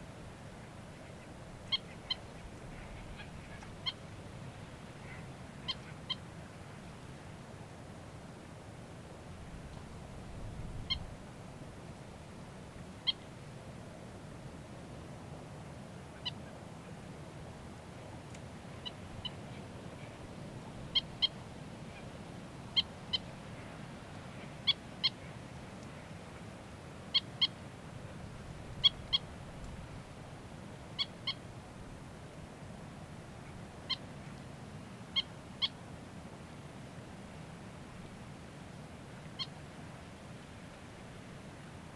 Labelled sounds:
Tuamotu Sandpiper (Prosobonia parvirostris)
- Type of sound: song